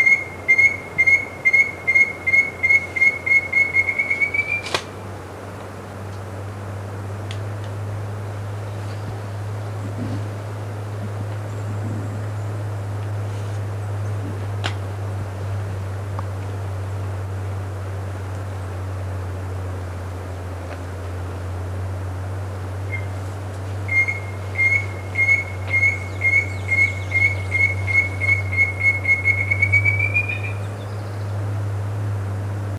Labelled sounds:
Chestnut-naped Antpitta (Grallaria nuchalis)
- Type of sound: song